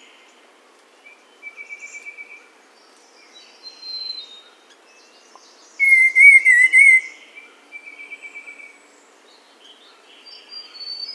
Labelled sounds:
Cachar Wedge-billed Babbler (Stachyris roberti)
- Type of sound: song
- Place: Mishmi Hills, rd up to Muyudia hotel, Arunachal Pradesh, India
- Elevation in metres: 1900
- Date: 2013-04-09 08:01
- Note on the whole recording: Same bird as on XC157933